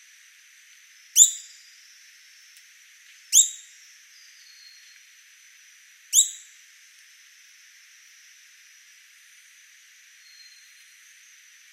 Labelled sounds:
Scaly-throated Leaftosser (Sclerurus guatemalensis)
- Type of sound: alarm call
- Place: Un Poco del Choco, Pichincha, Ecuador
- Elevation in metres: 1700
- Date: 2014-11-29 17:00